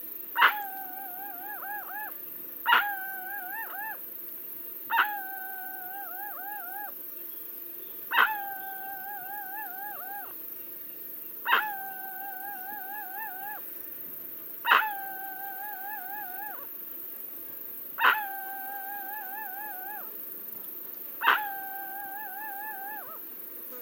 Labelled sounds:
Dusky-legged Guan (Penelope obscura)
- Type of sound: call
- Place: Santa Teresa, Espirito Santo, Brazil
- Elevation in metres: 650
- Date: 2017-03-22 08:30